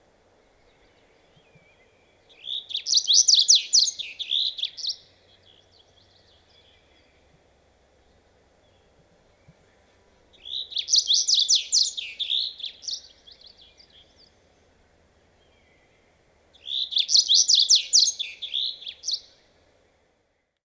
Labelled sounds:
Striolated Bunting (Emberiza striolata)
- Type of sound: song